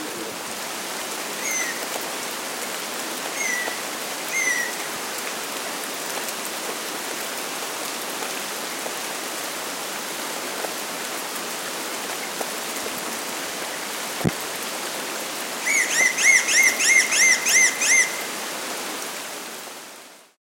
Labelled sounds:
Subtropical Cacique (Cacicus uropygialis)
- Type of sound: call